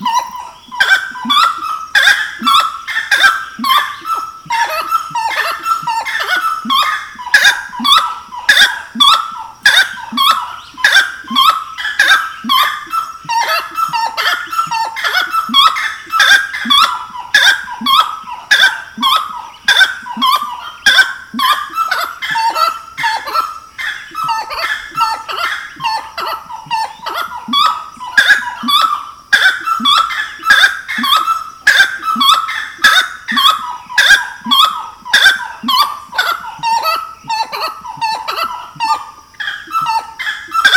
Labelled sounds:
Grey-cowled Wood Rail (Aramides cajaneus)
- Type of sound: song